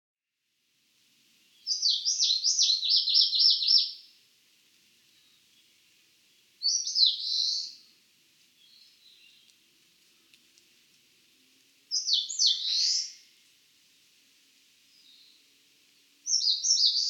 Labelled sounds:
Eastern Crowned Warbler (Phylloscopus coronatus)
- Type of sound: song
- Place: Mount Fuji east side, Japan
- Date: 2015-05-20 11:00